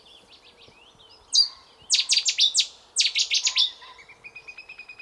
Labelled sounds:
Cetti's Warbler (Cettia cetti)
- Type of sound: song
- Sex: male
- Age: adult
- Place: Port-le-Grand, Somme, Hauts-de-France, France
- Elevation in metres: 10
- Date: 2021-04-12 07:55